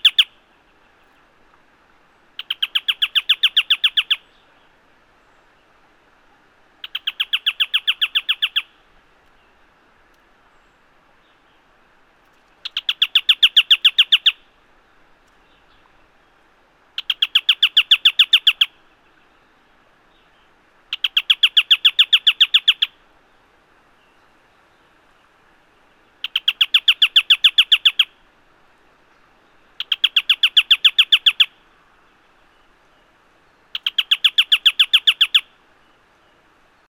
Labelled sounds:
Ochre-flanked Tapaculo (Eugralla paradoxa)
- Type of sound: song